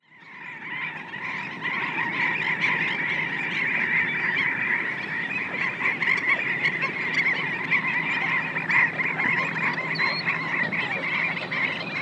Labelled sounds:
Black-necked Stilt (Himantopus mexicanus)
- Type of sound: call
- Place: Merced National Wildlife Refuge, Merced County, California, United States
- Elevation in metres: 30
- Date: 2017-02-12 16:14